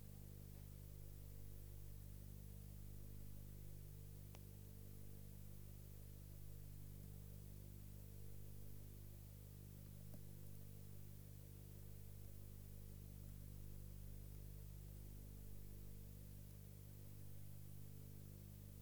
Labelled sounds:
Cyprian Plump Bush-cricket (Isophya mavromoustakisi)
- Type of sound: calling song